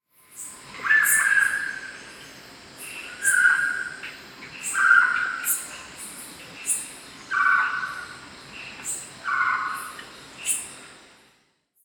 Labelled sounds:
Blyth's Frogmouth (Batrachostomus affinis)
- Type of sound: song
- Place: KM 16-18, Kaengkrachan NP, Thailand
- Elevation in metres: 380
- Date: 2016-04-22 20:00